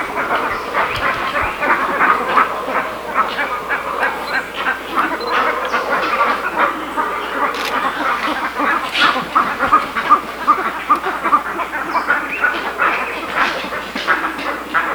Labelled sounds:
Boat-billed Heron (Cochlearius cochlearius)
- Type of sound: call